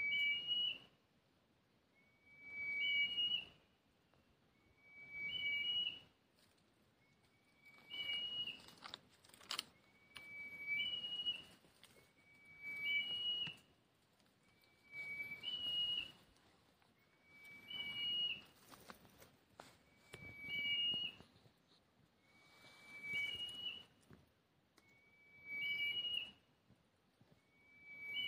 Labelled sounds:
Rubeho Warbler (Scepomycter rubehoensis)
- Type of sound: song